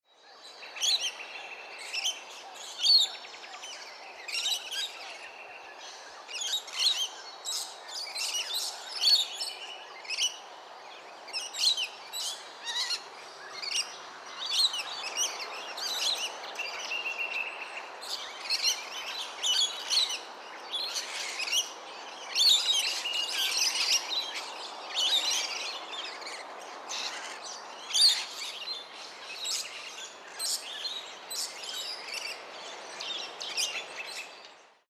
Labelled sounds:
Rainbow Lorikeet (Trichoglossus moluccanus)
- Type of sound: call
- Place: Australia-
- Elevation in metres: 400
- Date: 2015-08-18 07:30